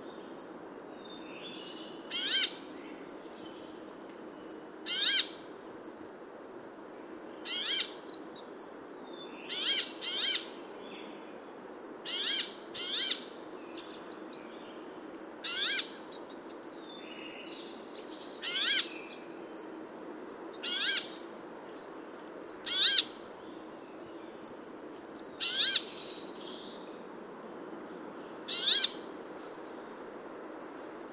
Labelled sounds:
Brambling (Fringilla montifringilla)
- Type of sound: alarm call